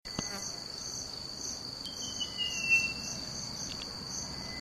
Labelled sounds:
Orange-breasted Bushshrike (Chlorophoneus sulfureopectus)
- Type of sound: song
- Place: Xanadu Farm, Lusaka, Zambia
- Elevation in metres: 1400
- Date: 2010-01-10